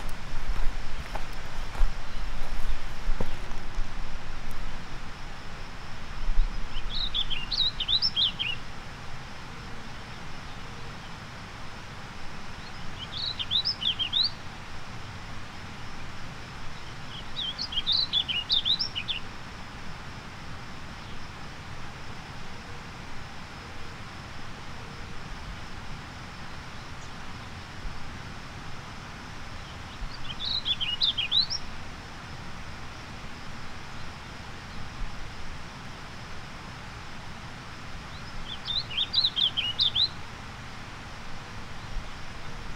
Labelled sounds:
Warbling Vireo (Vireo gilvus)
- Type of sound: song